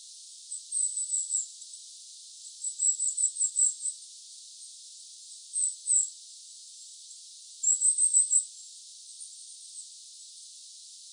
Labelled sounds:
Goldcrest (Regulus regulus)
- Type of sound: call